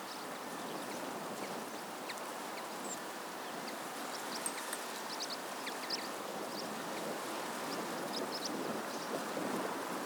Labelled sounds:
Olive-backed Pipit (Anthus hodgsoni)
- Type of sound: flight call
- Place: Kortrijk, West-Vlaanderen, Vlaanderen, Belgium
- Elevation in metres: 50
- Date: 2019-10-14 13:30